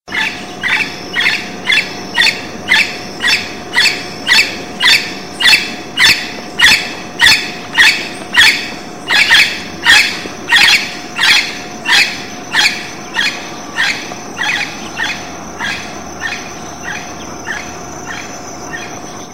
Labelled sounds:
Orange-winged Amazon (Amazona amazonica)
- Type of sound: song
- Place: Juréia beach, São Sebastião, São Paulo State, Brazil
- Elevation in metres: 5